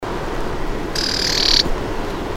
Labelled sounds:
Azara's Spinetail (Synallaxis azarae)
- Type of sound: call
- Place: Acobamba, Huancayo, Peru
- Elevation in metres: 2318
- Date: 2007-05-25